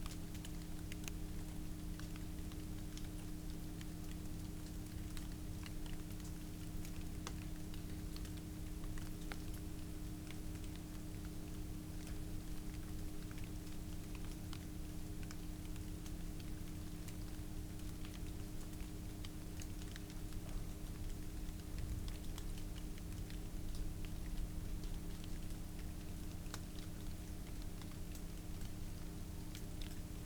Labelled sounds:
Tawny Owl (Strix aluco)
- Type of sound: call